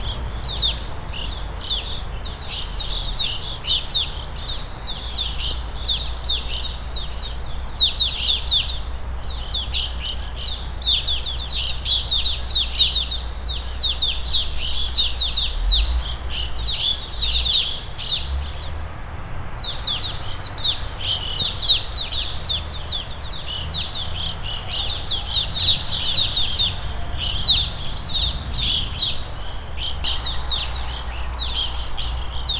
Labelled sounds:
Evening Grosbeak (Hesperiphona vespertina)
- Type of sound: song
- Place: Missoula, Missoula County, Montana, United States
- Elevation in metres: 950
- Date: 2018-05-23 11:10
- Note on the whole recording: About 15 grosbeaks at a backyard feeder. I recorded them from about 15 m away